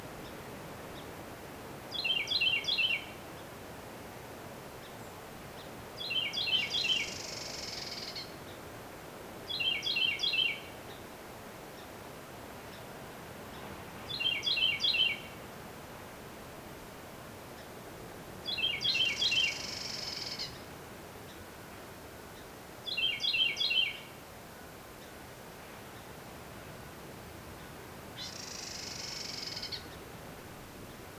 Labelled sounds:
Carolina Wren (Thryothorus ludovicianus)
- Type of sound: call, song
- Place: 17th Street Avalon, Cape May County, New Jersey, United States
- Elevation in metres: 0
- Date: 2017-01-19 11:21